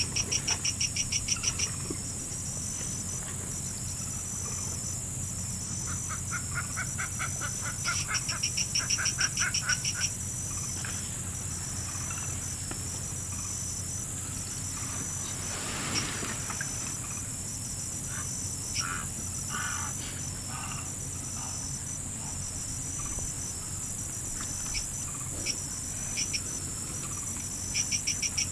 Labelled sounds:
Cocoi Heron (Ardea cocoi)
- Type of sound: begging call
- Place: Arauca, Tame, Vda. Sabanas de la Vieja, Predio El Oso, Colombia
- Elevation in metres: 1100
- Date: 2012-06-07 18:00